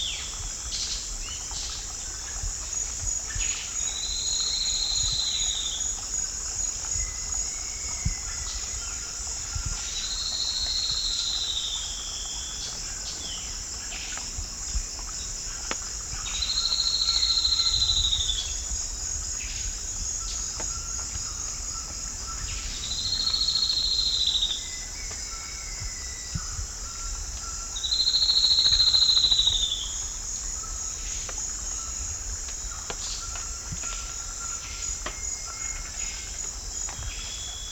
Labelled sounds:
Spot-winged Antbird (Myrmelastes leucostigma)
- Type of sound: song